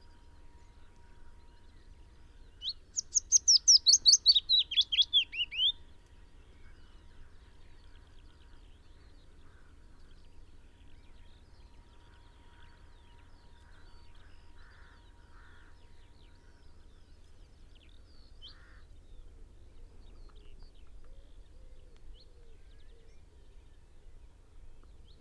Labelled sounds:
Willow Warbler (Phylloscopus trochilus)